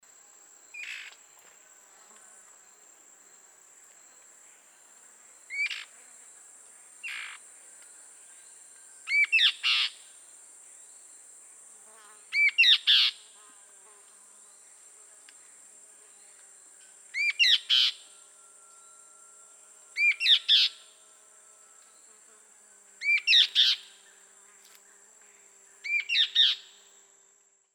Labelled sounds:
Spix's Warbling Antbird (Hypocnemis striata)
- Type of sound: call
- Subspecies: striata
- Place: Cristalino Jungle Lodge, MT, Brazil
- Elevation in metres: 660
- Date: 2003-11-29 08:11
- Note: Terra firme forest. Two different calls